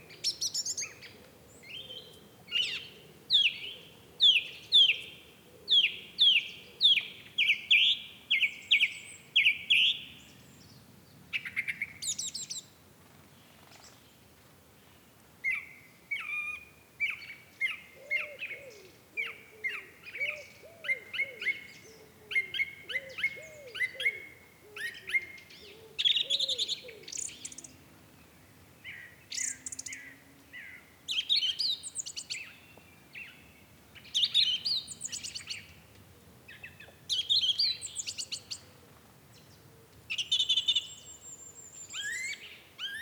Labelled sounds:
Song Thrush (Turdus philomelos)
- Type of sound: song